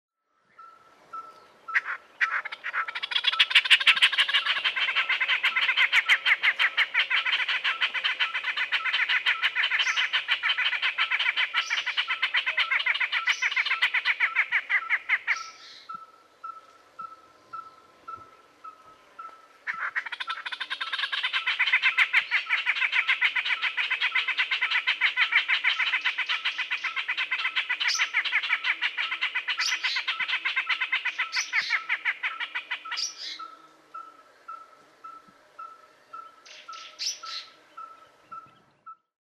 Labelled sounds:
Northern Brownbul (Phyllastrephus strepitans)
- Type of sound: song
- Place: Sof Omar, Ethiopia
- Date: 2015-12-11 10:00